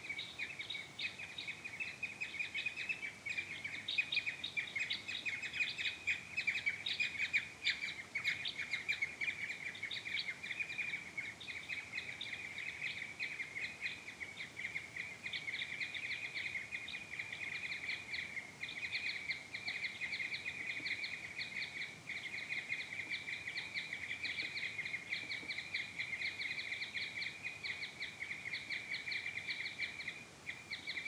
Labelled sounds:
Red Crossbill (Loxia curvirostra)